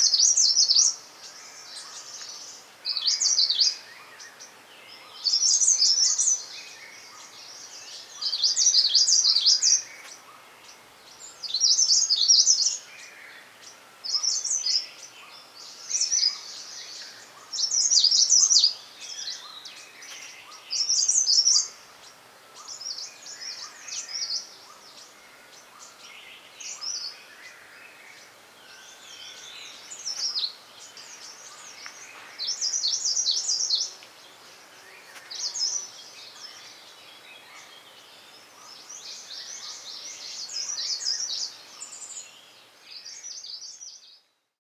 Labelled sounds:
Davison's Leaf Warbler (Phylloscopus intensior)
- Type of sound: song